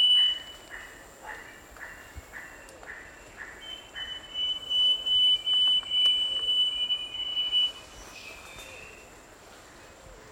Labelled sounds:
Blue Jewel-babbler (Ptilorrhoa caerulescens)